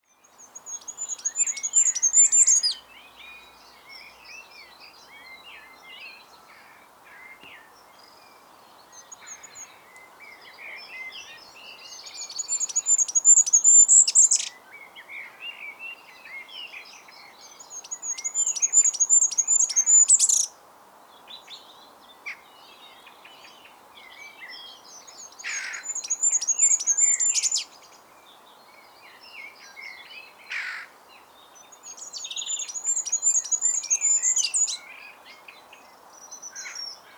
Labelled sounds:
Goldcrest (Regulus regulus)
- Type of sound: song
- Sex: male
- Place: Miners' Welfare Park, Bedworth, Warwickshire, England, United Kingdom
- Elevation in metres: 90
- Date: 2021-03-15 17:27